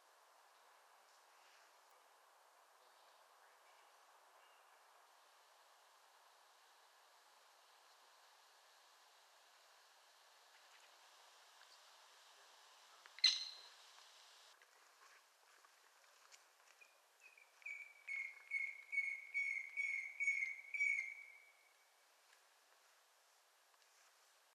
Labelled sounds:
Eared Quetzal (Euptilotis neoxenus)